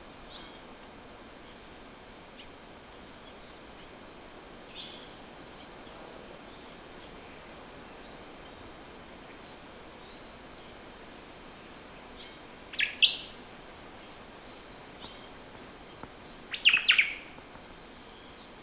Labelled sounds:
Omao (Myadestes obscurus)
- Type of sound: call